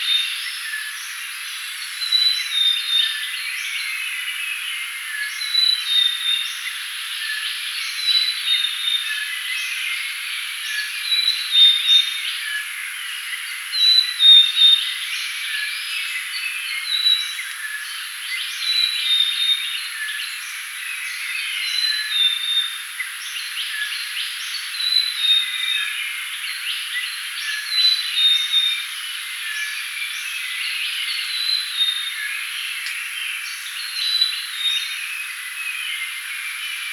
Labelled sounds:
Swynnerton's Robin (Swynnertonia swynnertoni)
- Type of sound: song